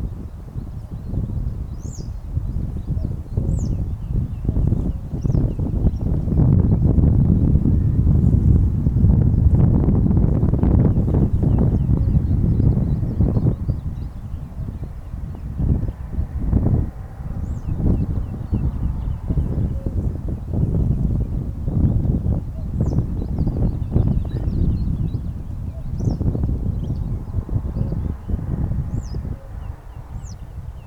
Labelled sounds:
Western Yellow Wagtail (Motacilla flava)
- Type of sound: song